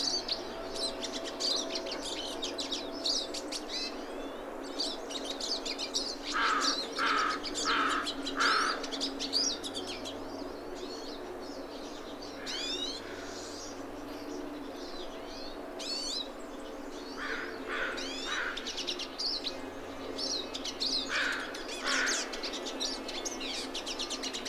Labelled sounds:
Pine Siskin (Spinus pinus)